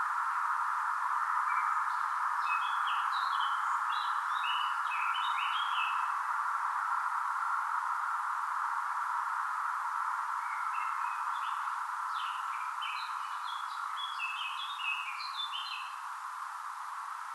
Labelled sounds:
Eurasian Blackcap (Sylvia atricapilla)
- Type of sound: song